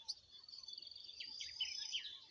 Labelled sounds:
Slender-billed Inezia (Inezia tenuirostris)
- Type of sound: song
- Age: adult
- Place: Taratara, Venezuela
- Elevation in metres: 40
- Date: 2022-10-12 07:00